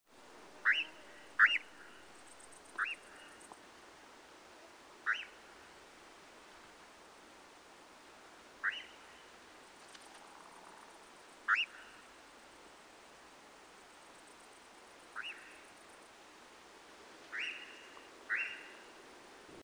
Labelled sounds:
European Nightjar (Caprimulgus europaeus)
- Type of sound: call
- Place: Mohemmet, Skallhult, Brevik Västergötland, Sweden
- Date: 2010-07-22 22:47
- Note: Call from male